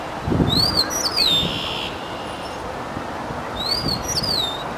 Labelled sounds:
Eastern Meadowlark (Sturnella magna)
- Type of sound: song
- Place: Burlington, Halton Regional Municipality, Ontario, Canada
- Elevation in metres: 260
- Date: 2016-03-30 09:51